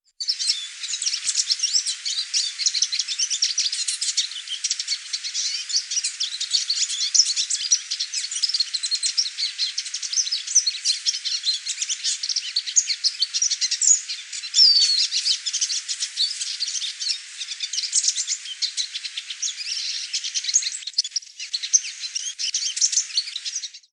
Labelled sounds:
Saffron Siskin (Spinus siemiradzkii)
- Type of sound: song
- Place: Machalilla NP, Manabí 0 -, Ecuador
- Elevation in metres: 500
- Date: 1993-12-30 10:00